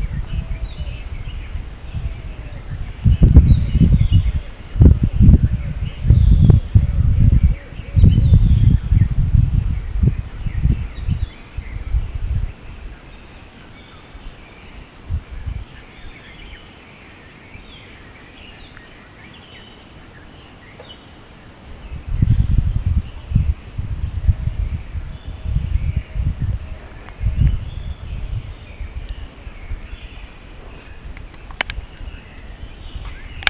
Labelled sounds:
Marquesan Imperial Pigeon (Ducula galeata)
- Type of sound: call